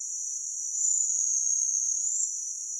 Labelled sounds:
Golden-crowned Spadebill (Platyrinchus coronatus)
- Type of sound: song
- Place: Cocha Cashu Biological Station, Manu National Park, Peru
- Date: 2001-08-24
- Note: single song. Habitat: Evergreen lowland forest, Flood plain forest. Ref: cc11a98